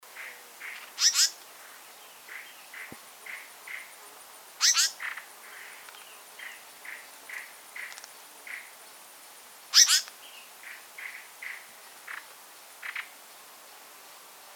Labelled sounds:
Blue-mantled Crested Flycatcher (Trochocercus cyanomelas)
- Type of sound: call, immature
- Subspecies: bivittatus
- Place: Arabuko-Sokoke Forest, Kenya
- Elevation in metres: 60
- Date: 2018-12-05 09:42